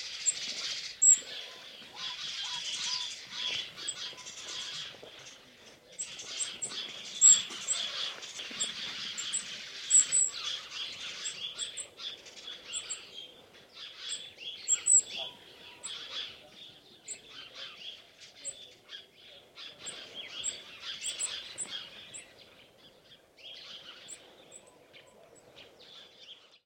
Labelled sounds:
Goldcrest (Regulus regulus)
- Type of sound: call